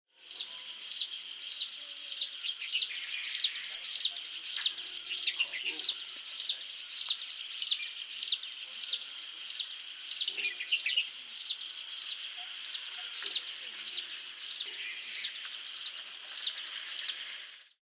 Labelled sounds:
Himalayan Prinia (Prinia crinigera)
- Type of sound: song
- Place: Pangot, Uttarakhand, India
- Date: 2019-04-11 16:30